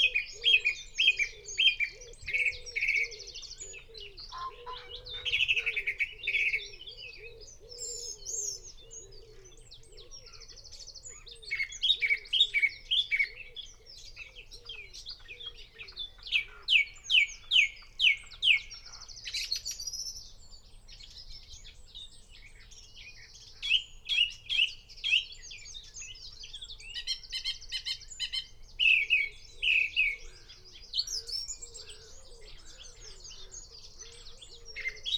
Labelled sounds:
Song Thrush (Turdus philomelos)
- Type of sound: song